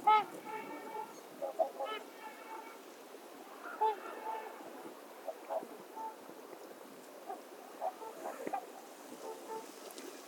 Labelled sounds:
Trumpeter Swan (Cygnus buccinator)